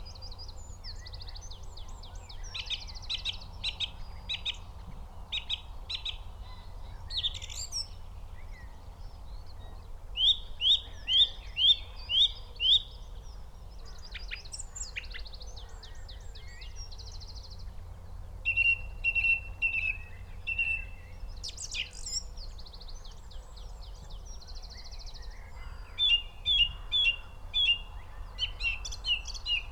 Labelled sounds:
Song Thrush (Turdus philomelos)
- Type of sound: song